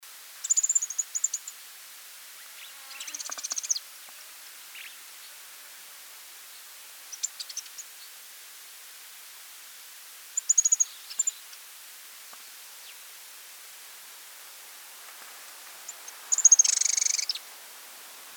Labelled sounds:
Dusky Sunbird (Cinnyris fuscus)
- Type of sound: call, song
- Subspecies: fuscus
- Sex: male
- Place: c35km from R355 on rd into Tankwa Karoo NP, Breede River DC, Cape Winelands, Western Cape, South Africa
- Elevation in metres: 400
- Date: 2019-10-23 09:19